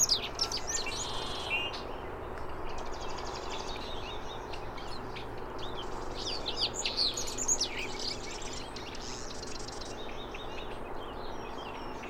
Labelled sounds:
Sooty Fox Sparrow (Passerella unalaschcensis)
- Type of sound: song